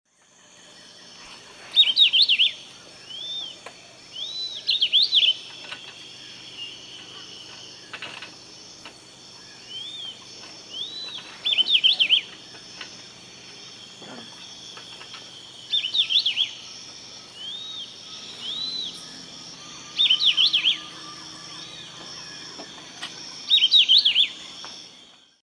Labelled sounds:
Dusky-capped Greenlet (Pachysylvia hypoxantha)
- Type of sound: song
- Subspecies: fuscicapillus
- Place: Sucumbíos: 'La Selva Jungle Lodge', n bank Río Napo, Ecuador
- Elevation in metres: 220